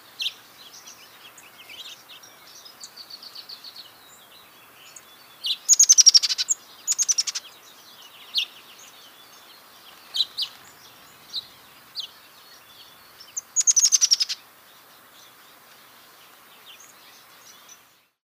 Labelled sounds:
Bridled Titmouse (Baeolophus wollweberi)
- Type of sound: call